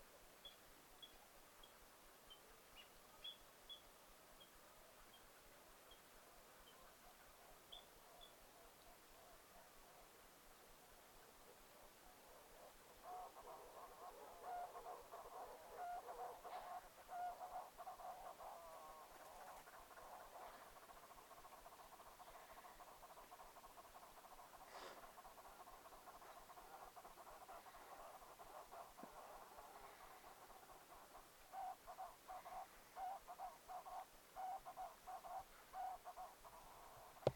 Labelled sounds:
Slender-billed Prion (Pachyptila belcheri)
- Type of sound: song